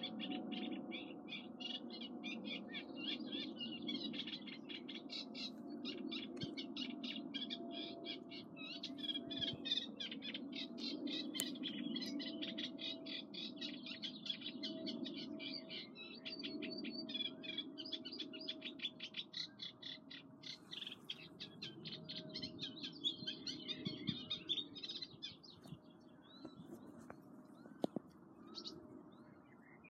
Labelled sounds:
Eurasian Reed Warbler (Acrocephalus scirpaceus)
- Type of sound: song